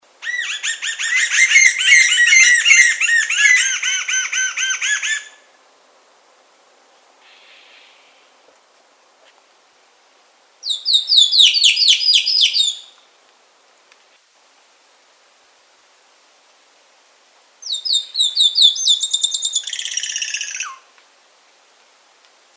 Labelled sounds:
Subtropical Cacique (Cacicus uropygialis)
- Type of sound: call
- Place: Cabañas San Isidro, Cosanga, Napo, Ecuador
- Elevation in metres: 2100
- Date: 2001-11-11 12:15
- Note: Response calls from several individuals